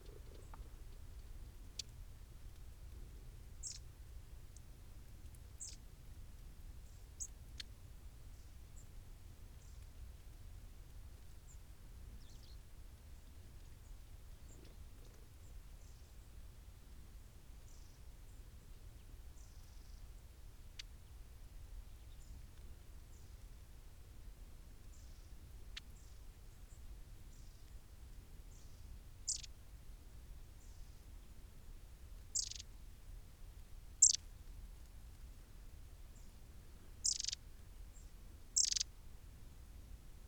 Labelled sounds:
Long-tailed Tit (Aegithalos caudatus)
- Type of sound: call